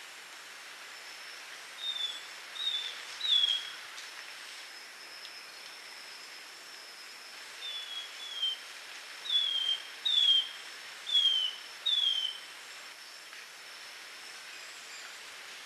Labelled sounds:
Alagoas Antwren (Myrmotherula snowi)